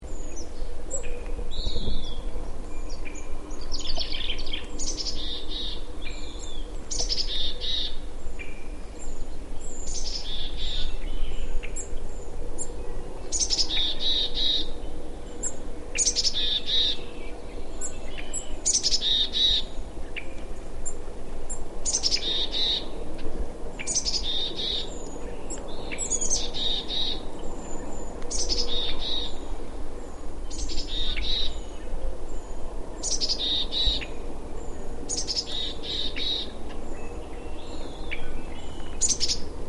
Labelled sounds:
Mountain Chickadee (Poecile gambeli)
- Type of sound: call
- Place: United States Carman Valley, Sierra County, California, United States
- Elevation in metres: 1500
- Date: 2012-06-19 06:53